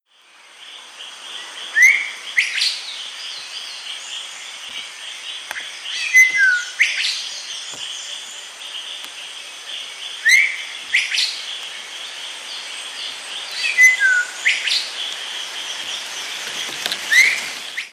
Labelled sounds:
Philippine Fairy-bluebird (Irena cyanogastra)
- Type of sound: song
- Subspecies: cyanogastra
- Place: Luzon (near Santa Maria), Laguna, Calabarzon, Philippines
- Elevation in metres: 650
- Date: 2019-06-16 07:30